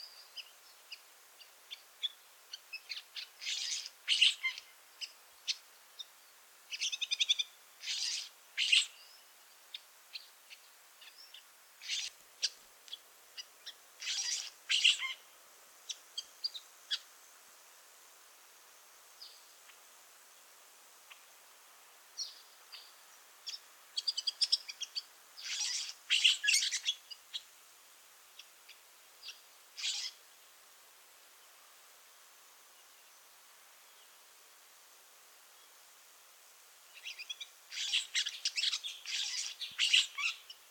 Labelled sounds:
Cape Sugarbird (Promerops cafer)
- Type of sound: call